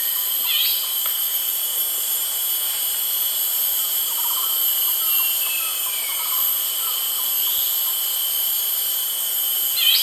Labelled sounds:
Finsch's Bulbul (Iole finschii)
- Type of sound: song
- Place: Ulu Temburong, Temburong, Brunei
- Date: 2021-06-03 09:52